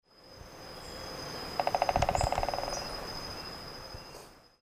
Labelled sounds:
Lineated Woodpecker (Dryocopus lineatus)
- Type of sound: drumming
- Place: Caiapônia, Caiapônia, Goiás, Brazil
- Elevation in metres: 550
- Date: 2015-01-29 08:30
- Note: ID. uncertain. In a mixed flock with Dacnis cayana, Basileuterus culicivorus and Catharus sp